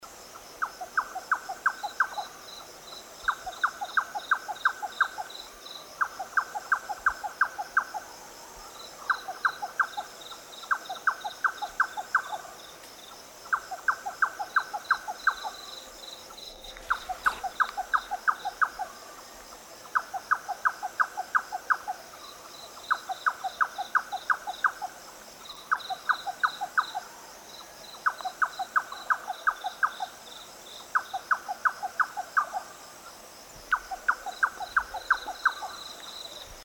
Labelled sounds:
Jungle Nightjar (Caprimulgus indicus)
- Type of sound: song
- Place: Pale-Velsao, Goa, India
- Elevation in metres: 10
- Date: 2016-02-20 05:40